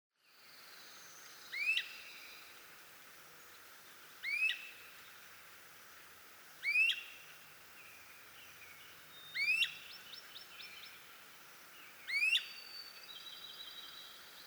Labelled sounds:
Great Crested Flycatcher (Myiarchus crinitus)
- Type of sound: call
- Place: Three Lakes WMA, Kenansville, Osceola, Florida, United States
- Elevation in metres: 20
- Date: 2014-03-20 09:45
- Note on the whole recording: open pine forest with Saw Palmettos